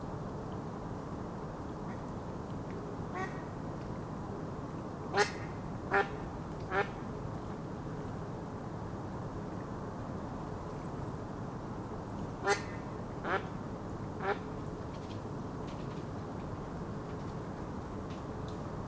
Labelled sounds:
Mallard (Anas platyrhynchos)
- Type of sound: call